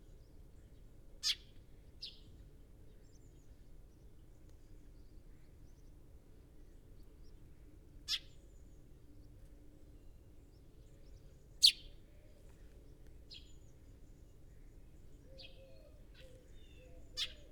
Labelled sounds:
Eurasian Tree Sparrow (Passer montanus)
- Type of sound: call